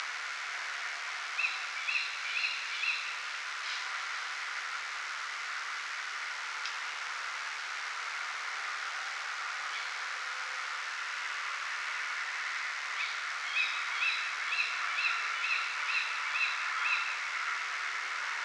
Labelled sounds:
Tawny Owl (Strix aluco)
- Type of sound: nocturnal flight call
- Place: Bremerhaven, Bremen, Germany
- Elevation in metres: 10
- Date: 2022-08-13 01:30